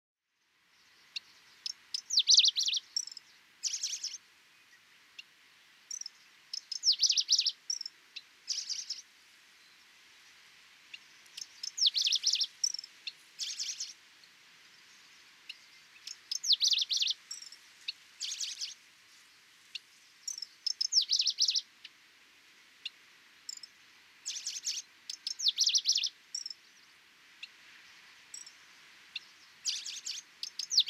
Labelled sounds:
Styan's Grasshopper Warbler (Helopsaltes pleskei)
- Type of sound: song
- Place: Izu Cape, Miyakejima, Japan
- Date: 2015-05-21 6:30